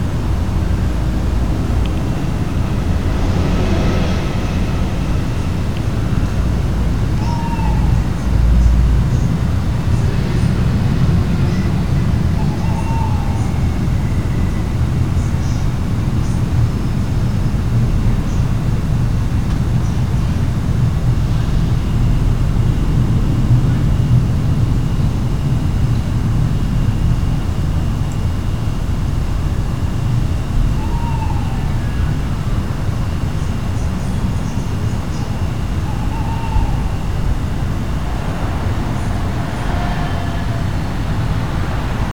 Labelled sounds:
Tawny Owl (Strix aluco)
- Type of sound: song